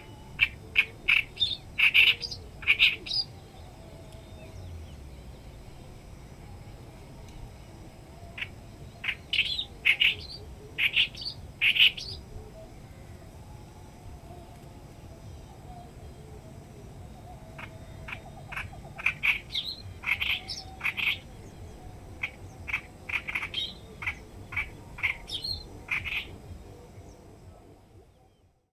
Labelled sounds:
Clamorous Reed Warbler (Acrocephalus stentoreus)
- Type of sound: call